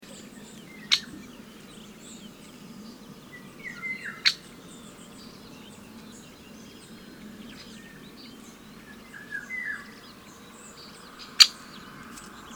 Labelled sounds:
Great Spotted Woodpecker (Dendrocopos major)
- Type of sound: call
- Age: nestling
- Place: Bald Mountain village (okolice wsi Łysa góra), Poland
- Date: 2012-06-14 06:20
- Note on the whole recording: call of fledgling, feeding in the family group